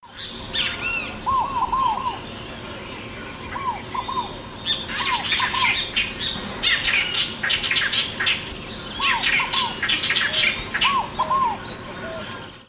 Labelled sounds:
Stripe-backed Wren (Campylorhynchus nuchalis)
- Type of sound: song
- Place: Los Llanos, Apure, Venezuela
- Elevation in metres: 90
- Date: 2010-02-01 00:00